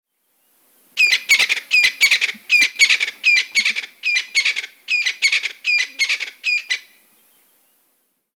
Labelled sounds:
Crested Francolin (Ortygornis sephaena)
- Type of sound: song
- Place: Vaalkop Dam, Bird Sanctuary section, North West, South Africa
- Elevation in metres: 1000
- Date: 2015-12-23 19:00
- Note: A short sequence from this species at dusk